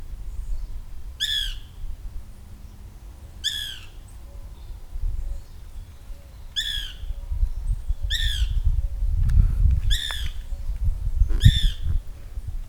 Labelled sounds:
White Woodpecker (Melanerpes candidus)
- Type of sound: song
- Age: adult
- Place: Caturaí-Goiás Rio dos peixes, Brazil
- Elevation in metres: 700
- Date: 2023-05-09 9:39
- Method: in the hand